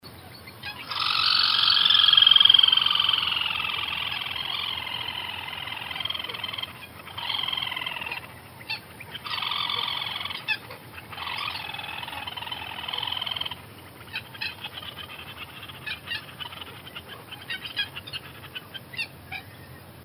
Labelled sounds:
Rufous-sided Crake (Laterallus melanophaius)
- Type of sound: song
- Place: Canal de Piaçaguera, Cubatão, São Paulo State, Brazil
- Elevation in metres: 10
- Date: 2014-04-02 09:00